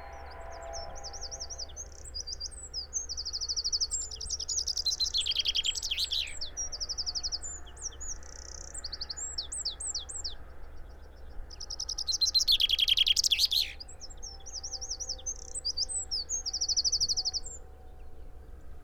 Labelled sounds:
Common Chaffinch (Fringilla coelebs)
- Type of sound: song